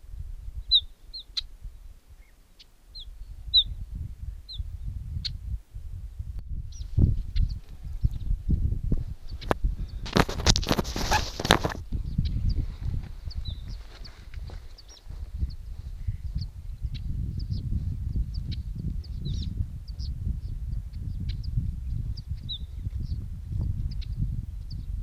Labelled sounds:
White-throated Bush Chat (Saxicola insignis)
- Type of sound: alarm call